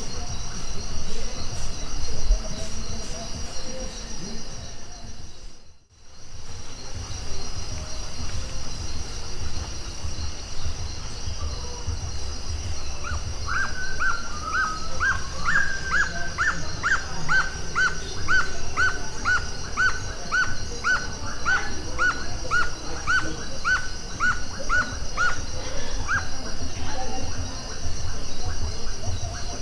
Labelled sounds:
Green-barred Woodpecker (Colaptes melanochloros)
- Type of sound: call